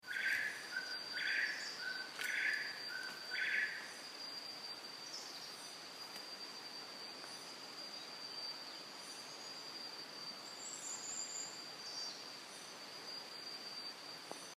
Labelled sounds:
Crimson-headed Partridge (Haematortyx sanguiniceps)
- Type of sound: call
- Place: Silau Silau trail, Mount Kinabalu, Sabah, Borneo, Malaysia
- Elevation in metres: 1600
- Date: 2015-07-11 16:44
- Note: In riverside forest